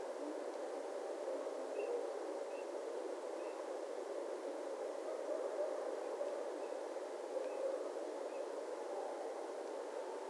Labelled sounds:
Eurasian Teal (Anas crecca)
- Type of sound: nocturnal flight call
- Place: Avignon, Vaucluse, Provence-Alpes-Côte d'Azur, France
- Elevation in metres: 20
- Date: 2020-04-02 21:00